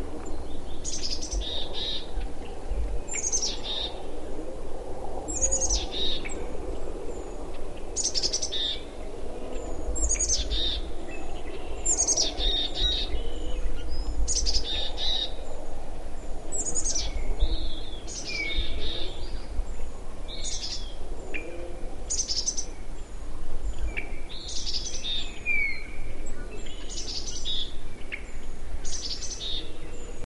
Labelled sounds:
Mountain Chickadee (Poecile gambeli)
- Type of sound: call